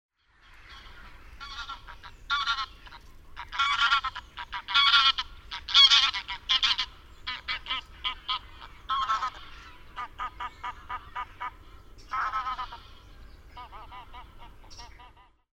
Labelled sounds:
Greylag Goose (Anser anser)
- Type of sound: flight call
- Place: Kleiputten Stuivekenskerke, West-Vlaanderen, Belgium
- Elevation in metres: 0
- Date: 2021-03-02 12:30